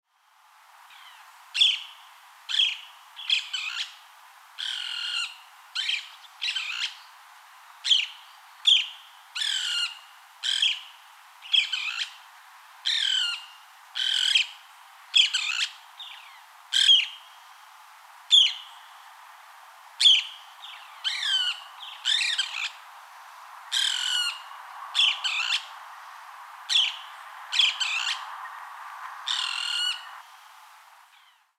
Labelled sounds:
Boat-billed Flycatcher (Megarynchus pitangua)
- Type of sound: song
- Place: Sierra de Ocotitlan, Mexico
- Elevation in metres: 1300
- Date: 2016-03-01 14:40
- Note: Complex rhythm